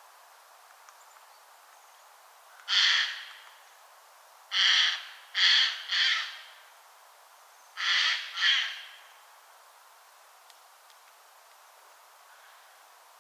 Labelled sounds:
Eurasian Jay (Garrulus glandarius)